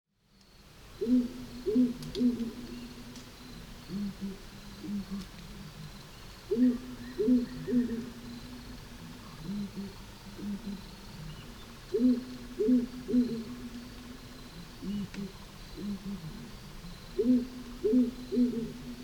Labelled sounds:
Southern Ground Hornbill (Bucorvus leadbeateri)
- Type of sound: song
- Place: Manyeleti Game Reserve, South Africa
- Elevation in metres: 360
- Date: 2023-08-31 05:00